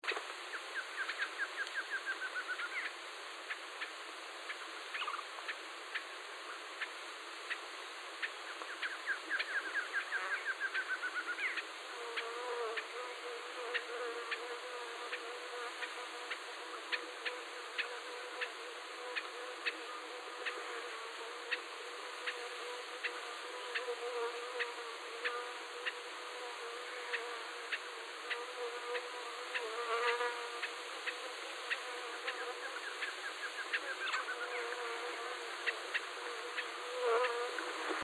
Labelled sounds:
Red-shouldered Tanager (Tachyphonus phoenicius)
- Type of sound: call
- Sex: male
- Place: Jauru, Mato Grosso, Brazil
- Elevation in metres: 500
- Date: 2014-03-25 07:00